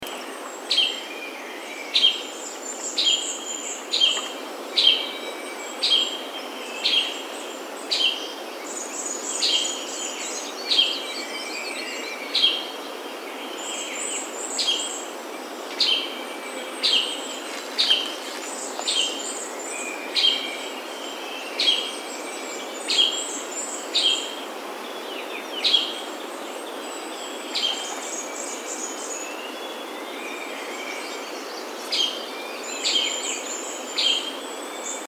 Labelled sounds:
Orange-bellied Leafbird (Chloropsis hardwickii)
- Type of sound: call
- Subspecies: hardwickii
- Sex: male
- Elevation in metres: 2400
- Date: 2013-04-10 11:09